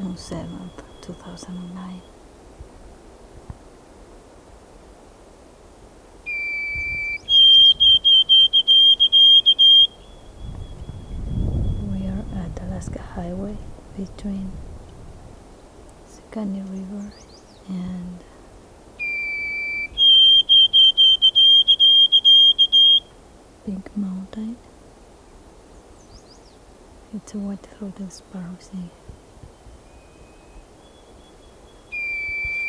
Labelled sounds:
White-throated Sparrow (Zonotrichia albicollis)
- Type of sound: song